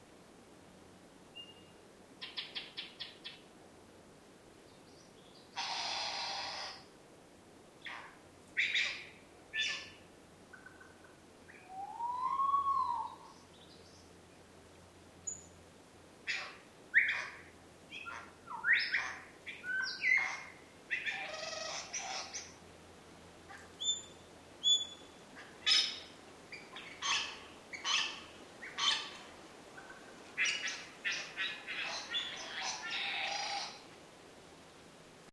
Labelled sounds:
Albert's Lyrebird (Menura alberti)
- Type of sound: call